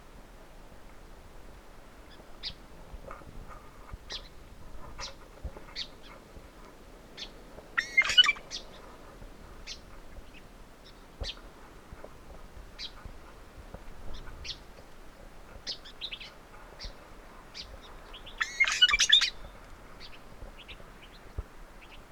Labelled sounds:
Gurney's Sugarbird (Promerops gurneyi)
- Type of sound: song
- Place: Sabie, Ehlanzeni, Mpumalanga, South Africa
- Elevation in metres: 1900
- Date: 2014-04-11 14:00